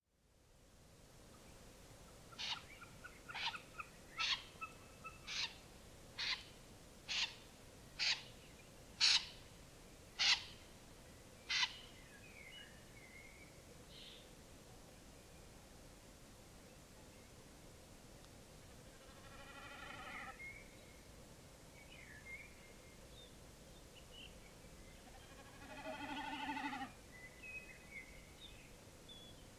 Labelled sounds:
Common Snipe (Gallinago gallinago)
- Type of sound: call, flight call, song
- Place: Älgnäs, Skellefteå Municipality, Västerbottens län, Sweden
- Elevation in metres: 20
- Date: 2020-05-14 03:00